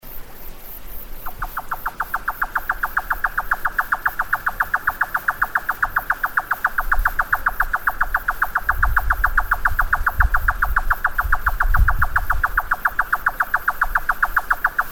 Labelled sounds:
Grey Nightjar (Caprimulgus jotaka)
- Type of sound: song
- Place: Lingshan Scenic Area, Beijing, China
- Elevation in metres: 1500
- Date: 2022-06-25 20:16
- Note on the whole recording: Sony A10